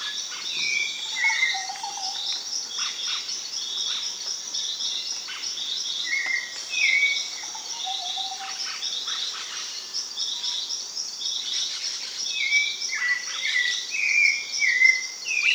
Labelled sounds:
Hauxwell's Thrush (Turdus hauxwelli)
- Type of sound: song